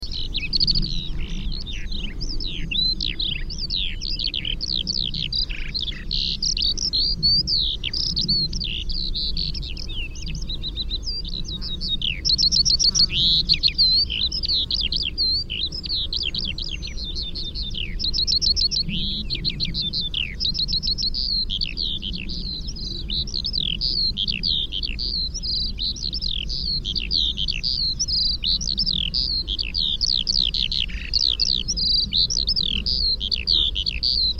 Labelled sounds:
Eurasian Skylark (Alauda arvensis)
- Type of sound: song
- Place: Auroux, Lozère, Occitanie, France
- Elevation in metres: 1100
- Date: 2018-07-16 09:00